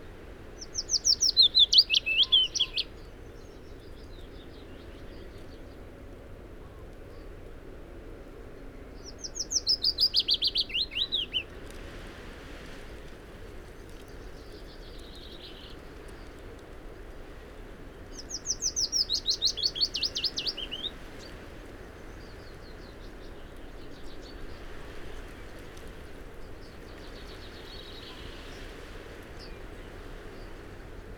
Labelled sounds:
Willow Warbler (Phylloscopus trochilus)
- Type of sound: song